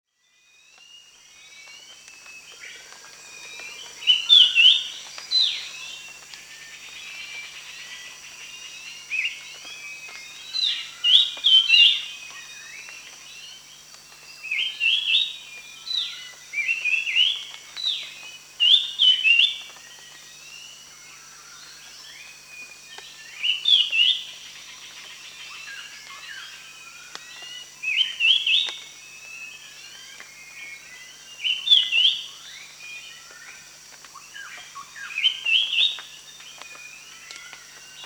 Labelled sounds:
White-chested Babbler (Pellorneum rostratum)
- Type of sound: song
- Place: Danum Valley, Sabah, Borneo, Malaysia
- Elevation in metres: 240